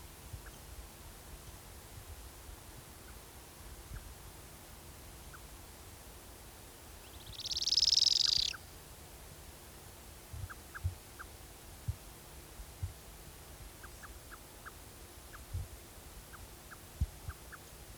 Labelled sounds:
Streak-backed Canastero (Asthenes wyatti)